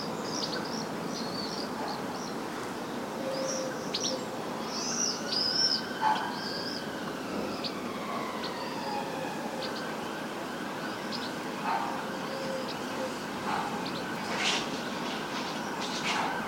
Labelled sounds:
Common Swift (Apus apus)
- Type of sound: call